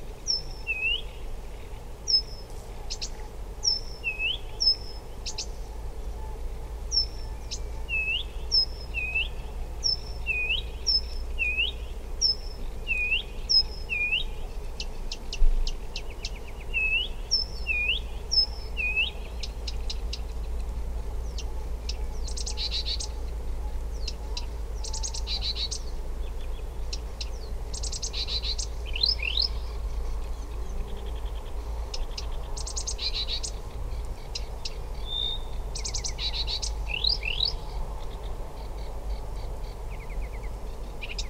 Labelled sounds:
Blyth's Reed Warbler (Acrocephalus dumetorum)